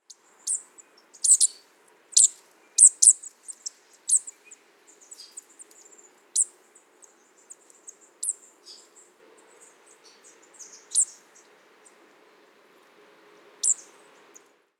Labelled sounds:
Superb Fairywren (Malurus cyaneus)
- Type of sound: call
- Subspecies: cyanochlamys
- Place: Spring Creek Reserve, Kiama, New South Wales, Australia
- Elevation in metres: 10
- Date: 2017-07-17 10:00